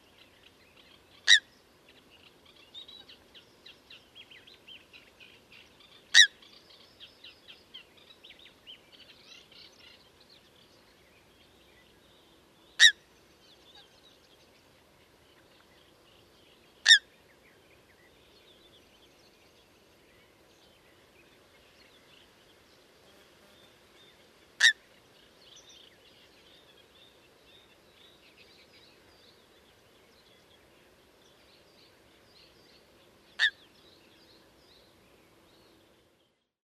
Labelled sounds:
Eurasian Coot (Fulica atra)
- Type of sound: call